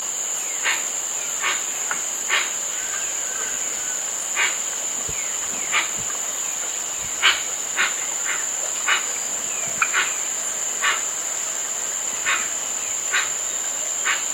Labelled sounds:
Hoatzin (Opisthocomus hoazin)
- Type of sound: alarm call
- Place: Regina, Rivière de la Manaré, French Guiana
- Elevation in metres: 50
- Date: 2019-04-22 11:00